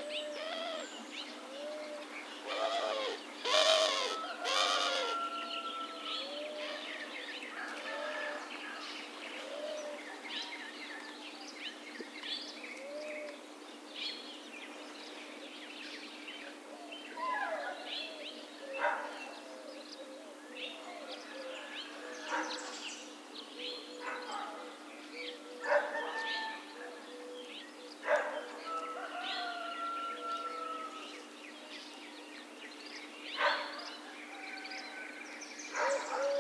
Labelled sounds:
Eurasian Collared Dove (Streptopelia decaocto)